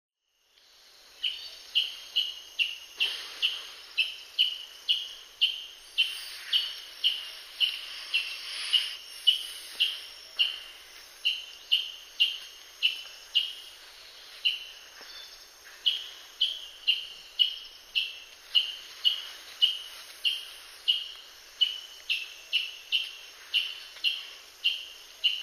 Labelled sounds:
Yellow-whiskered Greenbul (Eurillas latirostris)
- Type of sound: call
- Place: Semuliki National Park, Bundibugyo, Western Region, Uganda
- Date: 2022-06-21 10:00